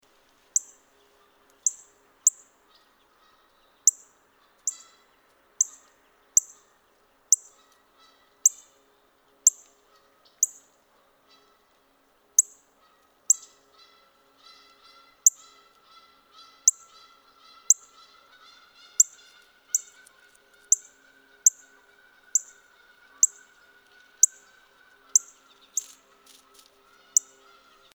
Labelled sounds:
Northern Cardinal (Cardinalis cardinalis)
- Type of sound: call
- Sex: male
- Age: adult
- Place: Les Arends Forest Preserve, Kane County, Illinois, United States
- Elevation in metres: 200
- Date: 2020-12-15 09:12